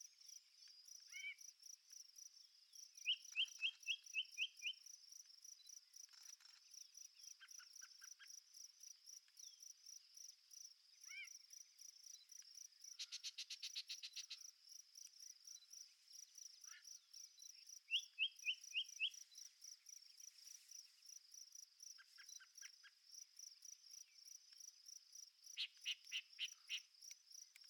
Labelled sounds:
Yellow-breasted Chat (Icteria virens)
- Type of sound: song